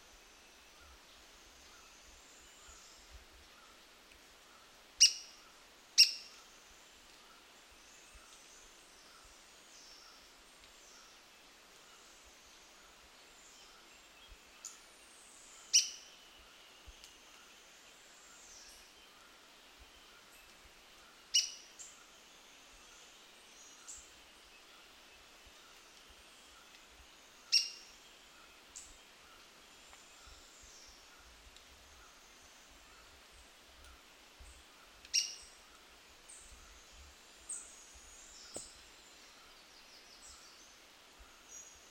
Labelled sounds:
White-throated Spadebill (Platyrinchus mystaceus)
- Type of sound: call